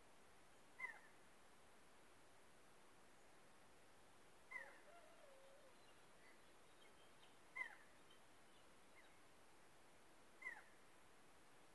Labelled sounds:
Barred Forest Falcon (Micrastur ruficollis)
- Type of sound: call